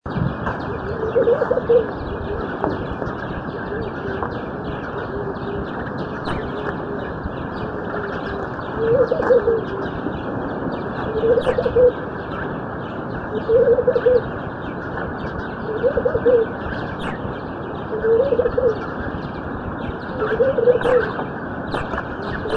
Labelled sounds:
Laughing Dove (Spilopelia senegalensis)
- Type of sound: song
- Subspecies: senegalensis
- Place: Kruger National Park, South Africa
- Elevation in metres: 240
- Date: 2004-03-13 09:00
- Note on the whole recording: With Passer diffusus in the background